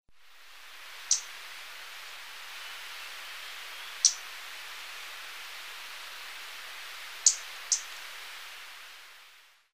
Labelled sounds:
Black-crested Warbler (Myiothlypis nigrocristata)
- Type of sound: call
- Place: Pichincha: Quito-Santo Domingo road, Ecuador
- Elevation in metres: 2700